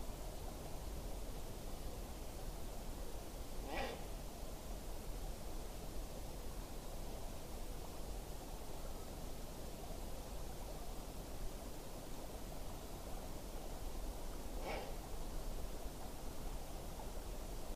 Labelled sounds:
Eurasian Eagle-Owl (Bubo bubo)